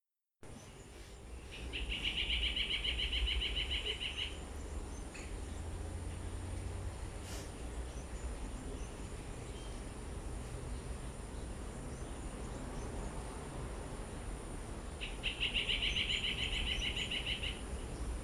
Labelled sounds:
Pied Triller (Lalage nigra)
- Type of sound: song
- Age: adult
- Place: Stapok area of Batu Kawa, Bahagian Kuching, Sarawak, Malaysia
- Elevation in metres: 10
- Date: 2021-01-09 08:36
- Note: Raw recording sample of song segment. Single specimen seen on wire line